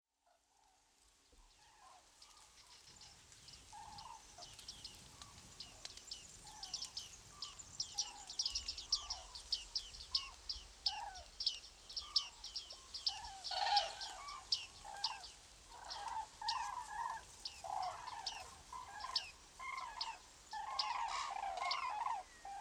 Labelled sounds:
Bearded Reedling (Panurus biarmicus)
- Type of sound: call, flight call
- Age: adult
- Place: Vega de Toledo (near Polán), Toledo, Castilla-La Mancha, Spain
- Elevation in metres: 420
- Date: 2021-02-14 13:30
- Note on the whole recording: Flock of seven birds feeding on Phragmites australis. Background: cranes flying, noise of wind moving vegetation (Phragmites australis) and 01:36 Circus aeroginosus. Habitat: Castrejon reservoir